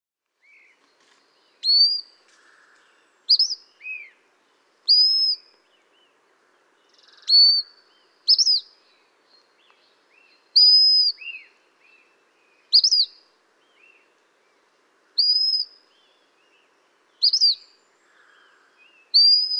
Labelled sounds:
Patagonian Tyrant (Colorhamphus parvirostris)
- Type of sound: song
- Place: PN Puyehue-Aguas Calientes, X Región, Chile
- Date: 2018-12-04 06:30